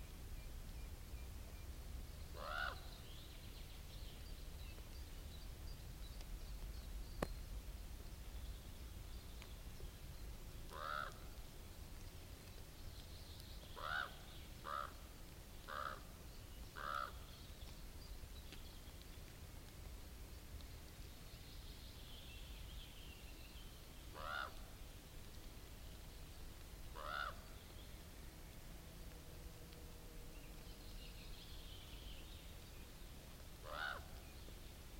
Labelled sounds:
Northern Raven (Corvus corax)